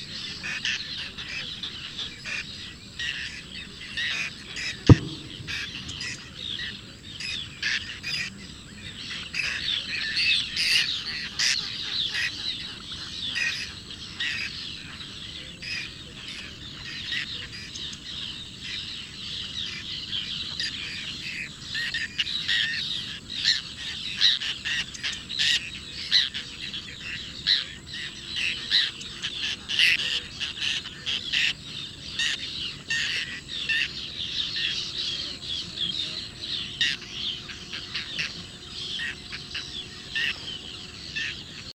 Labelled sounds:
Whiskered Tern (Chlidonias hybrida)